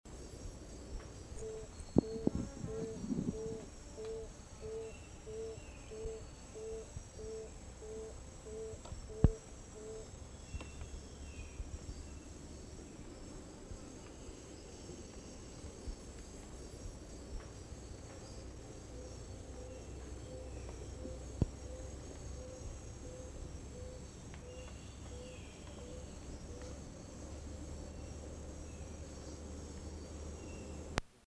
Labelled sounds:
Five-colored Barbet (Capito quinticolor)
- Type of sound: song
- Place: 30km SE San Lorenzo, Esmeraldas, Ecuador
- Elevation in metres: 120
- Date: 1997-07-25 07:10